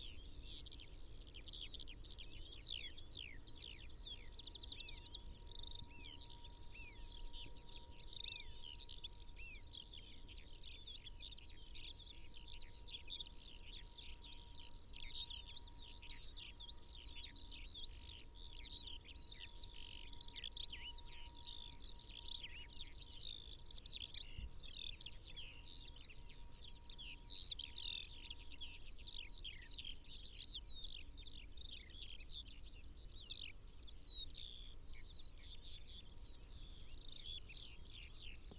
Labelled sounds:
Eurasian Skylark (Alauda arvensis)
- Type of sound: song